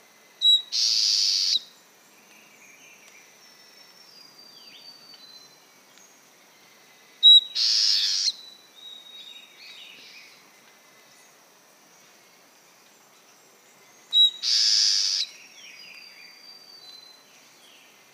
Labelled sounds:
Ochre-rumped Antbird (Drymophila ochropyga)
- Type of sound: song